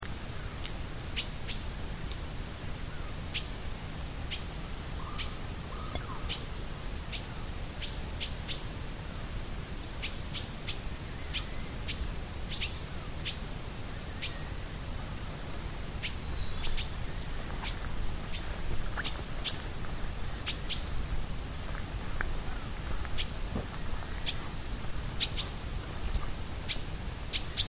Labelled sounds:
Grey-throated Warbling Finch (Microspingus cabanisi)
- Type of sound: call
- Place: Gleba maior Reserva Biológica Estadual do Sassafrás, Doutor Pedrinho, Santa Catarina, Brazil
- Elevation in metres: 920
- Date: 2007-06-07